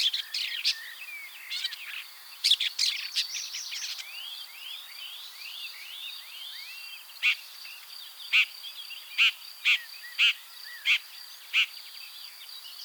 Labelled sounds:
Red-backed Shrike (Lanius collurio)